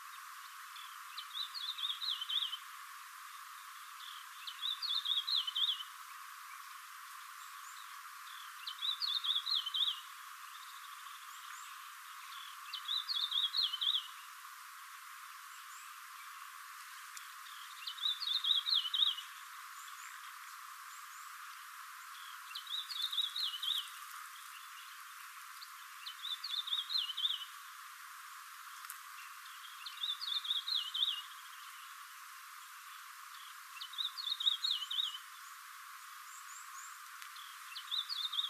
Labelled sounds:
Northern Crombec (Sylvietta brachyura)
- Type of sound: song
- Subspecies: brachyura
- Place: Forêt de Bängr-Weoogo, Ouagadougou, Burkina Faso
- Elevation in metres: 300
- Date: 2013-03-17 07:45
- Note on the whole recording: Singing after it visited its nest (with additional nest material); background traffic noise partially filtered out